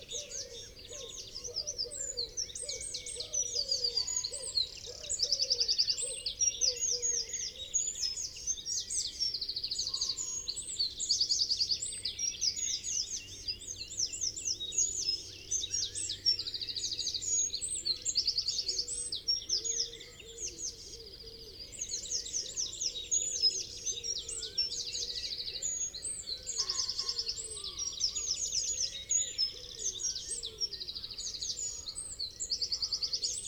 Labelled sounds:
Eurasian Wren (Troglodytes troglodytes)
- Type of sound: song